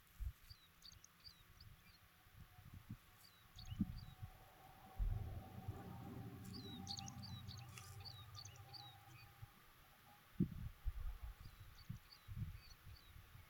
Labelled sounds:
Rufous-necked Snowfinch (Pyrgilauda ruficollis)
- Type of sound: song
- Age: adult
- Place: Yushu, Qinghai, China
- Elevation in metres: 4300
- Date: 2023-06-22 16:18